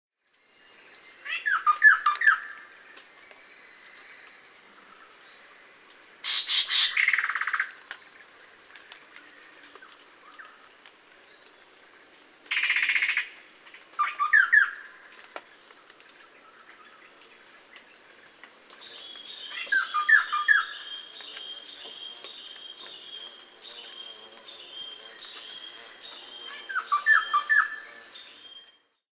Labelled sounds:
Bold-striped Tit-Babbler (Mixornis bornensis)
- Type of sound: call
- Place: Klias Forest Reserve, Sabah, Borneo, Malaysia
- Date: 2017-02-01 08:00